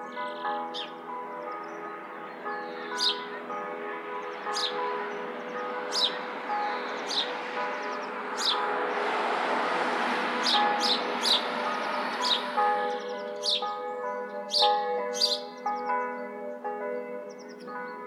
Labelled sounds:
House Sparrow (Passer domesticus)
- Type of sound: call